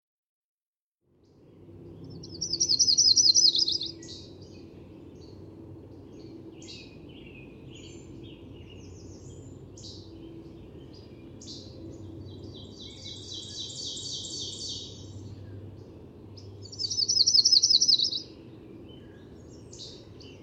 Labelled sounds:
MacGillivray's Warbler (Geothlypis tolmiei)
- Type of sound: song
- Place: Beatton Provincial Park, British Columbia, Canada
- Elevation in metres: 700
- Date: 2018-06-16 07:00
- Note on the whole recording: Calling from mixed tree stand along the ski trails